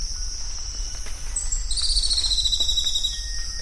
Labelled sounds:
Orange-crested Manakin (Heterocercus aurantiivertex)
- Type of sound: song
- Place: Pañacocha Area, Amazon Lowlands surroundings of Pañacocha Lake, Ecuador
- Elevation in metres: 200
- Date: 2010-07-27